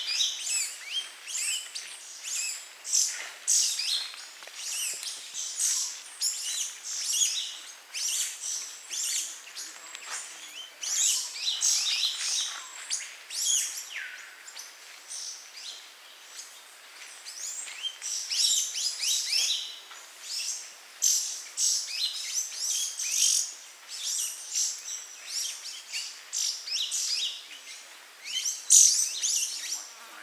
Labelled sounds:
Yellow-green Grosbeak (Caryothraustes canadensis)
- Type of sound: call